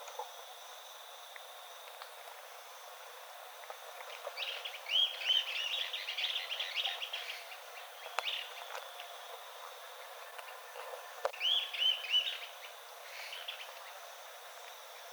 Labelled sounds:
Yungas Tyrannulet (Phyllomyias weedeni)